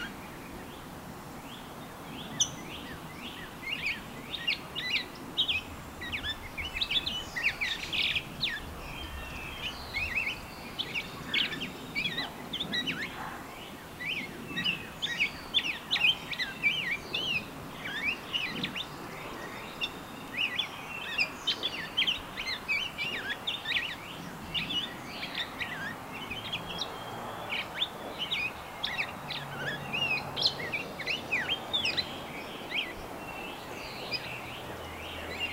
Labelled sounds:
Rose-breasted Grosbeak (Pheucticus ludovicianus)